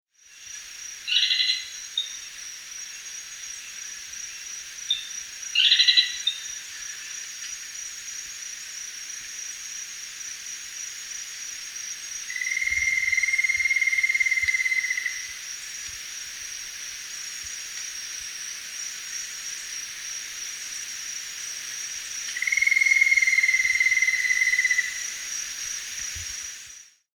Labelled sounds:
Zimmer's Tody-Tyrant (Hemitriccus minimus)
- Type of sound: call
- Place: Allpahuayo - Mishana Reserve, Loreto, Peru
- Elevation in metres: 120
- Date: 2010-07-22 10:00